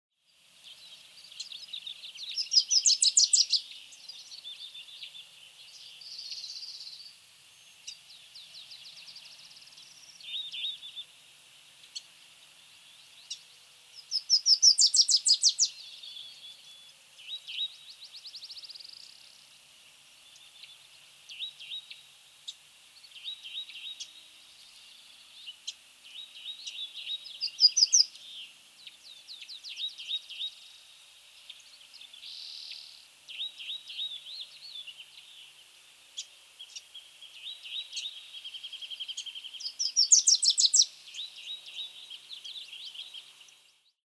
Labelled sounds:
Wilson's Warbler (Cardellina pusilla)
- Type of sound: call, song
- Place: Kitchen Creek Rd, south section, Cleveland National Forest, San Diego County, California, United States
- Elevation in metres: 1300
- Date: 2013-04-07 08:58